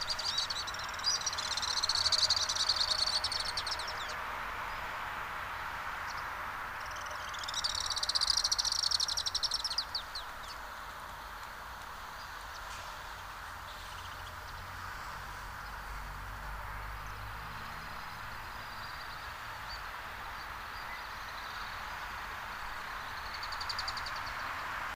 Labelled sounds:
Alpine Swift (Tachymarptis melba)